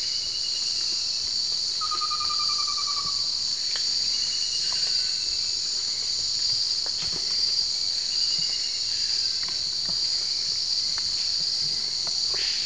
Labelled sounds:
Amazonian Pygmy Owl (Glaucidium hardyi)
- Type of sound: song